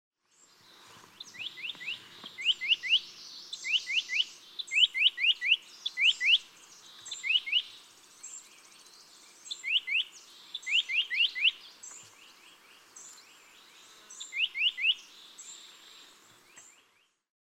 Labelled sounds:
Przevalski's Nuthatch (Sitta przewalskii)
- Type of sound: song
- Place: Beishan National Forest Park, Qinghai, China
- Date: 2019-07-07 09:00